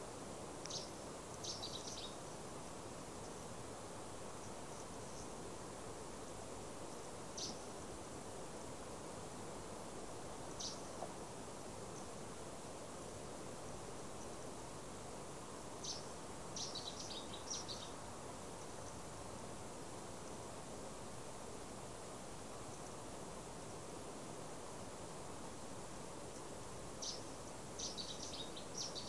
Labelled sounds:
Cetti's Warbler (Cettia cetti)
- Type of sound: song